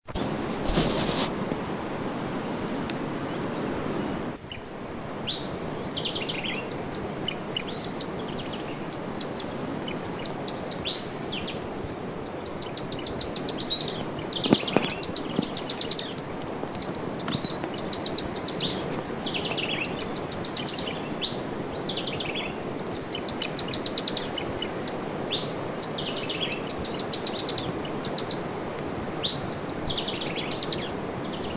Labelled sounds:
Bar-throated Apalis (Apalis thoracica)
- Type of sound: song
- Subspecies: claudei
- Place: Tsitsikamma National Park, Eastern Cape, South Africa
- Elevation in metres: 0
- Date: 2004-03-19